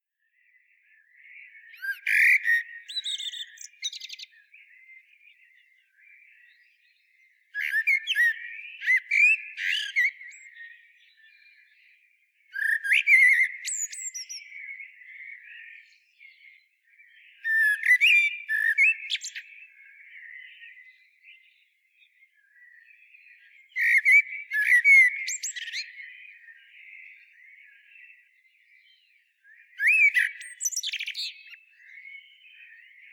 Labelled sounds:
Common Blackbird (Turdus merula)
- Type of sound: song
- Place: Essen-Werden, Ruhrgebiet, Nordrhein-Westfalen, Germany
- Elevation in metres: 90
- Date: 2016-07-14 04:31